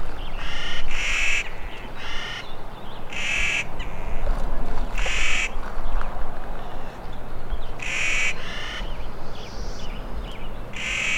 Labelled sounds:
Clark's Nutcracker (Nucifraga columbiana)
- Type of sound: call